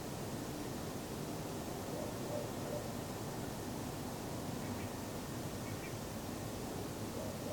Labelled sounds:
Common Quail (Coturnix coturnix)
- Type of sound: nocturnal flight call
- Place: Moeskroen, Henegouwen, Waals Gewest, Belgium
- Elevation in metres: 30
- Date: 2020-05-17 03:11